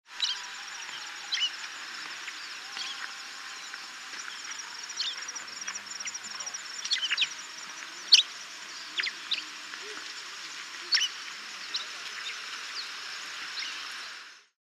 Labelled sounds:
White-billed Starling (Onychognathus albirostris)
- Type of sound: flight call
- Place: Jemma Valley, Ethiopia
- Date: 2015-12-01 15:00